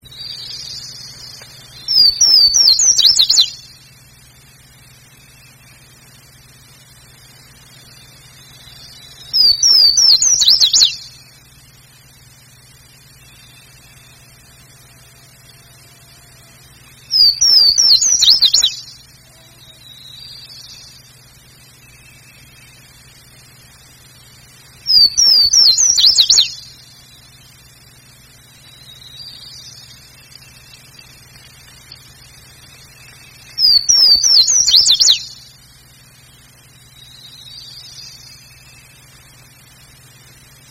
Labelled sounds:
Swainson's Warbler (Limnothlypis swainsonii)
- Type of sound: song
- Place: GREAT DISMAL SWAMP, VA, United States
- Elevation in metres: 2
- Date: 2002-04-17 7:30